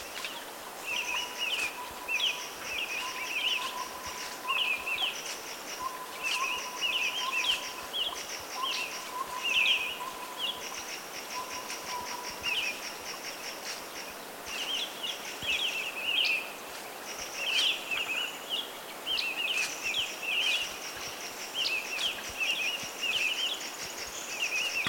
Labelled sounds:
Brown Bullfinch (Pyrrhula nipalensis)
- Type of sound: song
- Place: Lama Camp, India
- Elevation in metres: 2300
- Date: 2017-03-01 14:00
- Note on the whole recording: 6 seen together in bare treetops, along the road on north slope at km 12 marker, below the camp